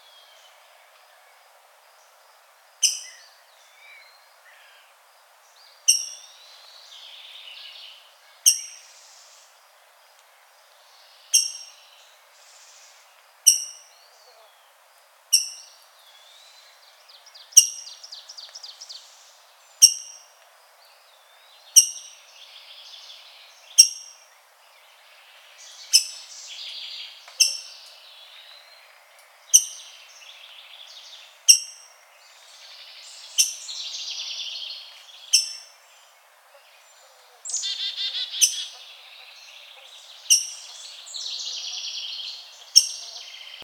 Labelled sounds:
Rose-breasted Grosbeak (Pheucticus ludovicianus)
- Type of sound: call